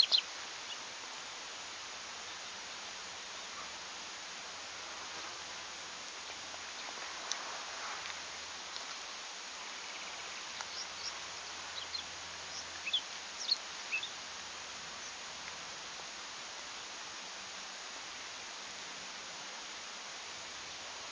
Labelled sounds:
Bluethroat (Luscinia svecica)
- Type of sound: song